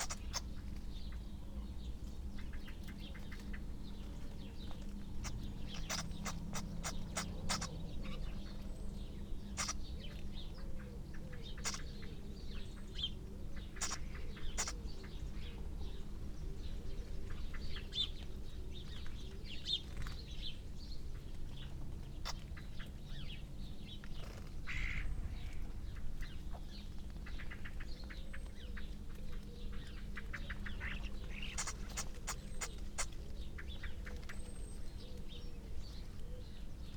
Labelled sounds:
Common Starling (Sturnus vulgaris)